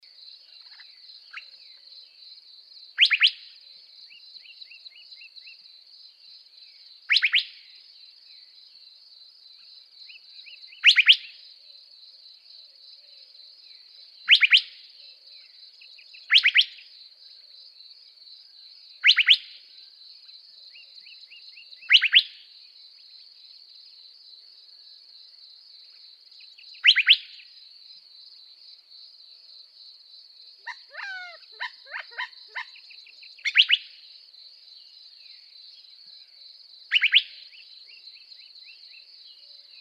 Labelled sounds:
Curve-billed Thrasher (Toxostoma curvirostre)
- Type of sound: call
- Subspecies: celsum
- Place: Portal, Arizona, United States
- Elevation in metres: 1400
- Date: 2014-07-11 04:43
- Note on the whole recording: first calls of the morning; it then flew a long way; a few other calls early and a kuk at 2:08